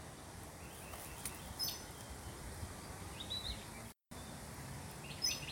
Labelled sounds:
Buff-banded Rail (Hypotaenidia philippensis)
- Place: Herdsman Lake, City of Stirling, Western Australia, Australia
- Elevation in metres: 10
- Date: 2020-10-03 14:30
- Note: Recording not modified significantly, apart from some removal of background noise (silent section of recording after first Buff-banded Rail call is due to a nearby photographer's camera shutter noise). Bird standing on mud - edge of tall grass, proceeded to 'splash' around in the water nearby. Weather very clear and sunny, cloud cover <15%